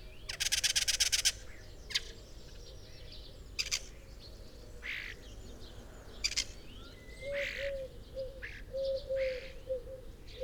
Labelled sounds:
Common Starling (Sturnus vulgaris)